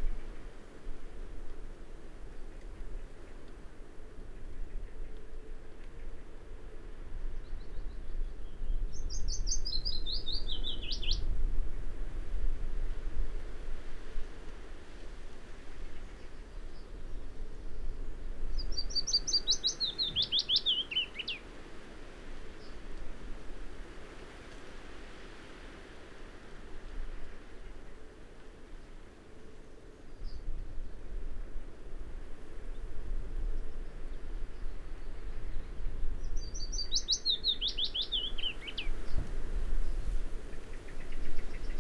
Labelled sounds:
Willow Warbler (Phylloscopus trochilus)
- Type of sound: song